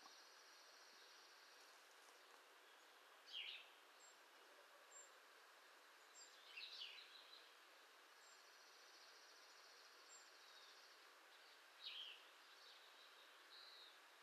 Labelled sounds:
Eared Quetzal (Euptilotis neoxenus)